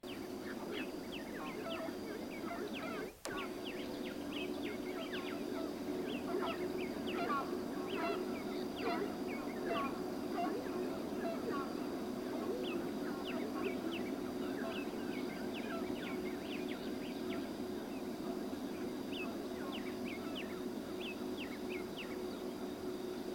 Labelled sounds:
Horned Screamer (Anhima cornuta)
- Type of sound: song
- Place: Arauca, Arauca, Caño Limón, Colombia
- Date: 1991-01-28